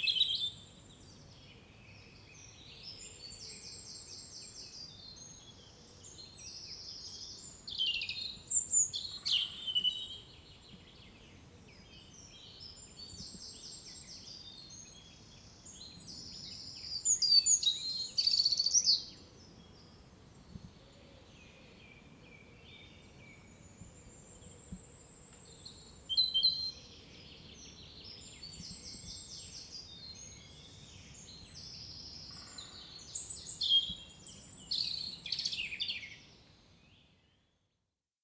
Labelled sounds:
European Robin (Erithacus rubecula)
- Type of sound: song